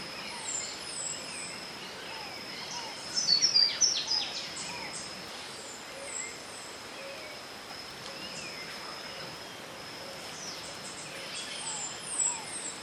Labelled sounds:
Pectoral Sparrow (Arremon taciturnus)
- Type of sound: song
- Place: Reserva do Setor Sítio de Recreio Caraíbas-Goiânia, Goiás, Brazil
- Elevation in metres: 750
- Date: 2021-12-29 7:49